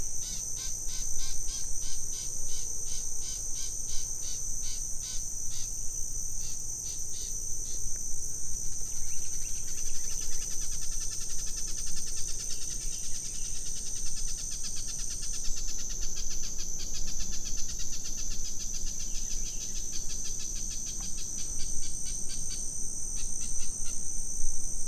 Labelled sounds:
White-eyed Vireo (Vireo griseus)
- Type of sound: alarm call, call
- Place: 4 (near Mansfield), Red River Parish, Louisiana, United States
- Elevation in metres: 40
- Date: 2013-08-24 06:58
- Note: Cut immediately after BAOR XC216100